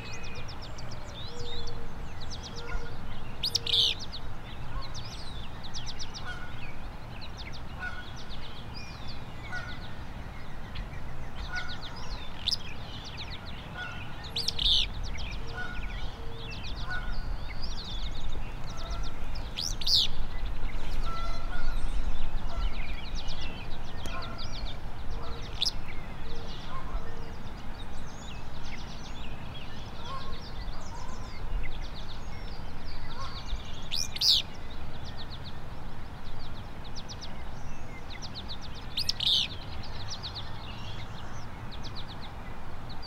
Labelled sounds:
Willow Flycatcher (Empidonax traillii)
- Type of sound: song